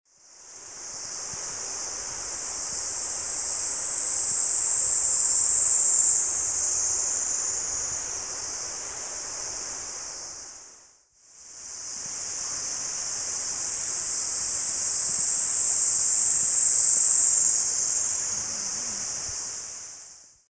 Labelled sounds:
Black-throated Brilliant (Heliodoxa schreibersii)
- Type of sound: song
- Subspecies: schreibersii
- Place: Napo: km 3 Narupa-Loreto road, Ecuador
- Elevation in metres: 1200
- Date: 2001-09-24